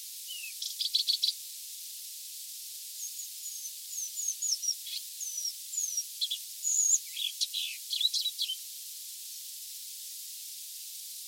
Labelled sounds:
Sabota Lark (Calendulauda sabota)
- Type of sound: song